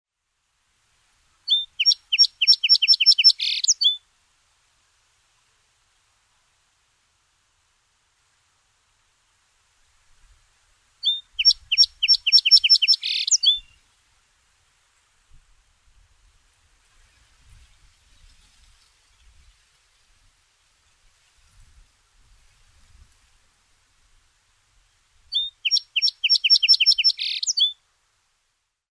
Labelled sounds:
Song Sparrow (Melospiza melodia)
- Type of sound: song
- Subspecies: melodia
- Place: Scarborough Marsh, Cumberland Co., Maine, United States
- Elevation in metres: 0
- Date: 2014-06-29 11:00
- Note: Uttered from a lone tree in saltmarsh